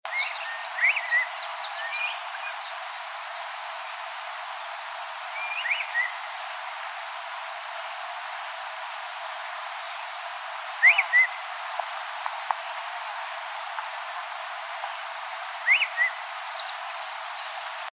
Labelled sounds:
Huayco Tinamou (Rhynchotus maculicollis)
- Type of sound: song
- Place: Balcozna, Catamarca, Argentina
- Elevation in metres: 1260
- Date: 2011-02-26 11:05